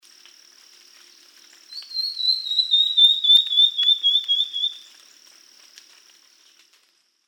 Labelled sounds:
Dusky Leaftosser (Sclerurus obscurior)
- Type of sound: song
- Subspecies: bahiae
- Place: Ubatuba, SP. Folha Seca, Brazil
- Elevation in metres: 30
- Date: 2006-03-11 07:16
- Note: Humid forest on the foothills of the coastal escarpment. This song was delivered at intervals of several minutes